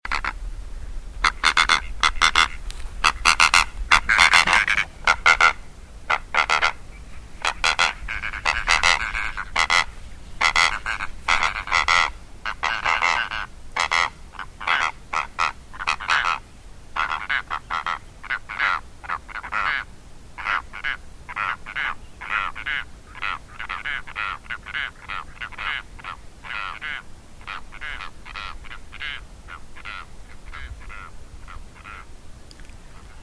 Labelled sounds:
Blue Korhaan (Eupodotis caerulescens)
- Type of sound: call
- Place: Cradock, Stormberg District, Eastern Cape, South Africa
- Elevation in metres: 1000
- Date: 2016-04-09 07:30